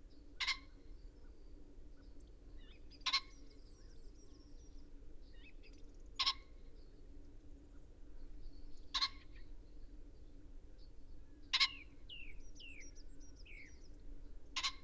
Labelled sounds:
Common Pheasant (Phasianus colchicus)
- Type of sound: call